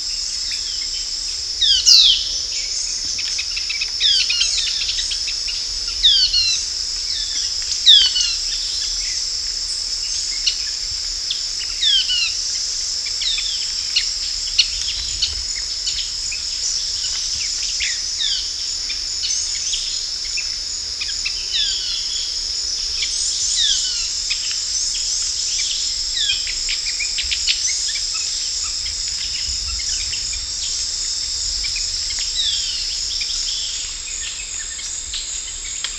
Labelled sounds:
Long-winged Antwren (Myrmotherula longipennis)
- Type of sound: call